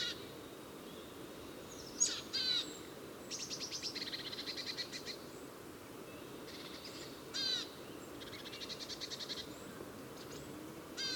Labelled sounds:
Willow Tit (Poecile montanus)
- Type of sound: call